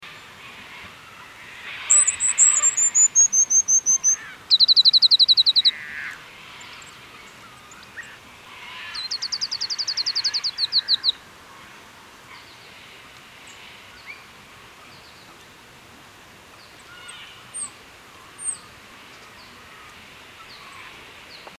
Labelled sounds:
Scrubtit (Acanthornis magna)
- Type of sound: call
- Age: adult
- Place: Penguin, Central Coast Council, Tasmania, Australia
- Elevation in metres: 140
- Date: 2020-06-18 11:00